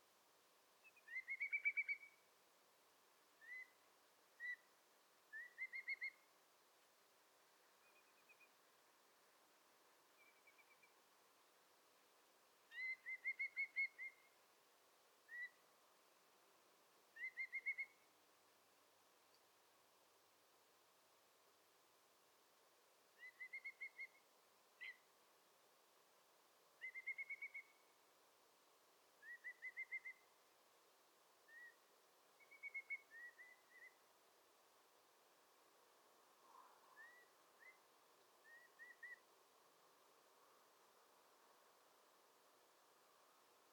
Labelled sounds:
Eurasian Whimbrel (Numenius phaeopus)
- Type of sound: nocturnal flight call